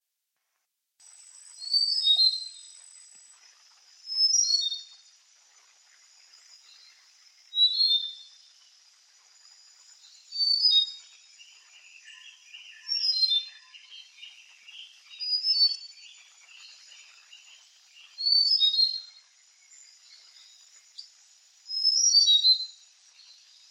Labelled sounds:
Bornean Blue Flycatcher (Cyornis superbus)
- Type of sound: song
- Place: Kalimantan; Barito Ulu, Indonesia
- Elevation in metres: 440
- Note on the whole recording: Previously published on AVoCet as AV4176. Certainty: not specifically indicated; recordist normally sees birds recorded and indicates if any question. GPS: IBA centroid. Extensive noise reduction. Recorded 12-16 Aug 1990